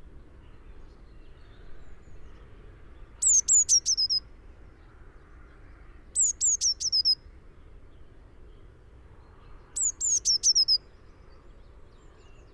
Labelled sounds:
Eurasian Blue Tit (Cyanistes caeruleus)
- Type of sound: call